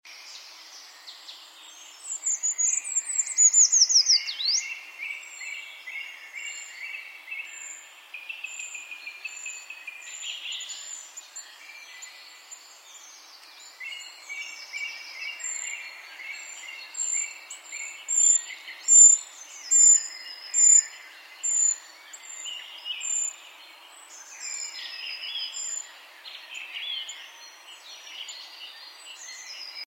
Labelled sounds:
Eurasian Treecreeper (Certhia familiaris)
- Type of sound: call, song
- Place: Northaw, Herts, United Kingdom
- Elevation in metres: 100
- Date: 2010-04-02 07:30